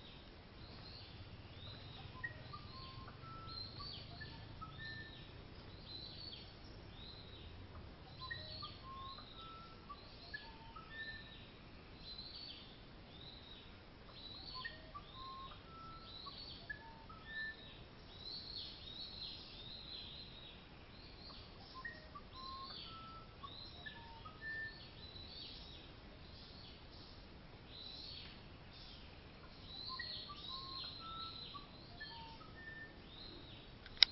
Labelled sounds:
Musician Wren (Cyphorhinus arada)
- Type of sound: song